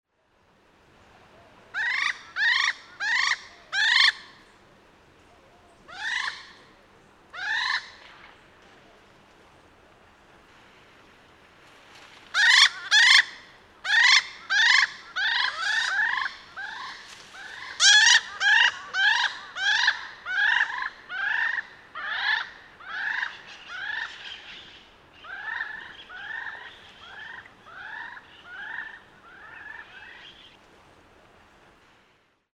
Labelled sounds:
White-necked Crow (Corvus leucognaphalus)
- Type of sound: call
- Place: Rabo de Gato, Independencia, Dominican Republic
- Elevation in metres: 400
- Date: 2016-02-14 16:30
- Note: Calls from three or so birds flying over tall but disturbed semi-humid forest